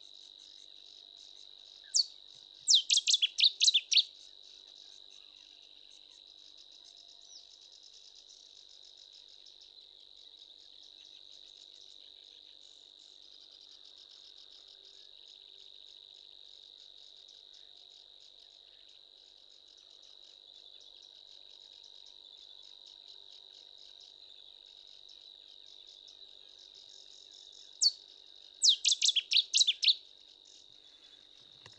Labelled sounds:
Cetti's Warbler (Cettia cetti)
- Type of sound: song